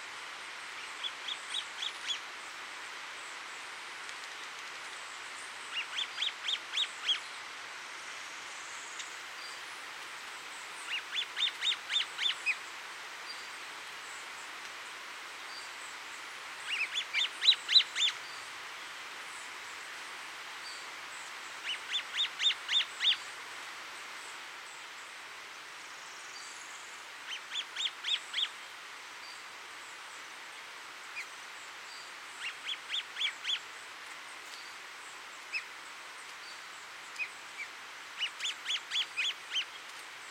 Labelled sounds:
Orange-eyed Thornbird (Phacellodomus erythrophthalmus)